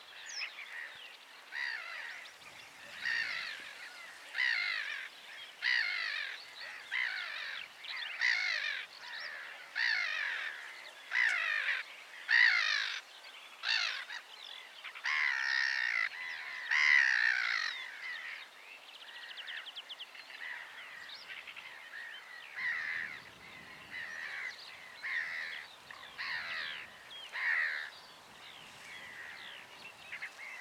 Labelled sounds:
Black-headed Gull (Chroicocephalus ridibundus)
- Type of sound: call
- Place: Polder nahe Criewen, Germany
- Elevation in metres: 0
- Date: 2023-05-26 12:50